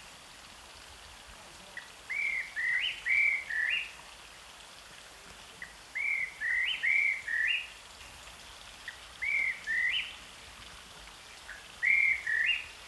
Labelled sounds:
Dusky Nightjar (Antrostomus saturatus)
- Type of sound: song